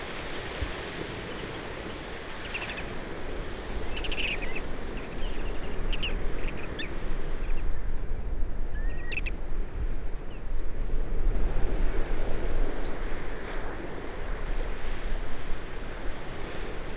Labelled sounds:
Ruddy Turnstone (Arenaria interpres)
- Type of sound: call
- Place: Amble, Northumberland, England, United Kingdom
- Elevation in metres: 0
- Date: 2016-11-16 08:00